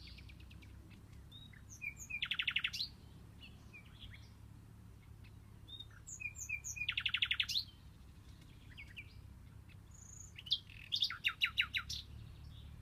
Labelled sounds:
Common Nightingale (Luscinia megarhynchos)
- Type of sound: song